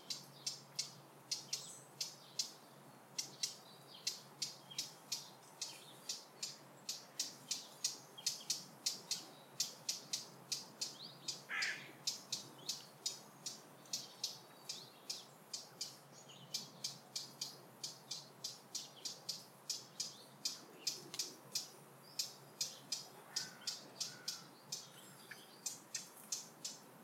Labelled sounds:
Eurasian Blackcap (Sylvia atricapilla)
- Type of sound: call